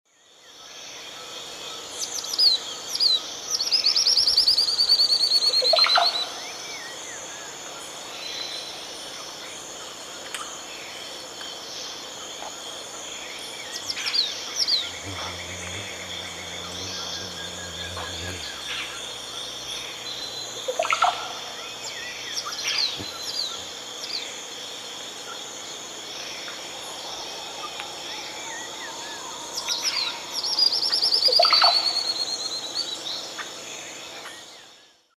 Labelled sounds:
Grey Elaenia (Myiopagis caniceps)
- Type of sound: call, song
- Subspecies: cinerea
- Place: Sucumbíos: 'La Selva Jungle Lodge', n bank Río Napo, Ecuador
- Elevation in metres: 220